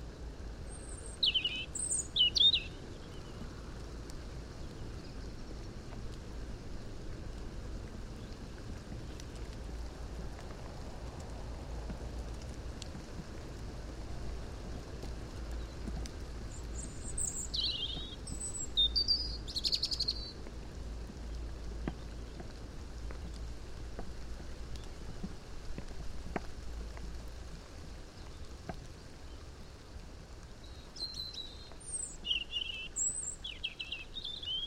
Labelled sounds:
European Robin (Erithacus rubecula)